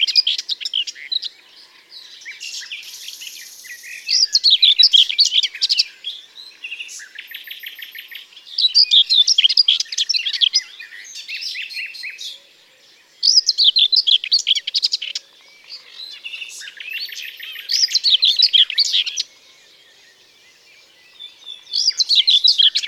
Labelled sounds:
Common Whitethroat (Curruca communis)
- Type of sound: song